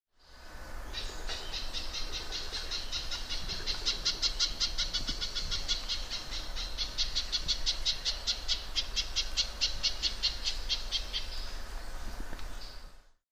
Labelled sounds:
White-eyed Vireo (Vireo griseus)
- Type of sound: call
- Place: PN Tikal, Petén, Guatemala
- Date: 2024-02-19 16:00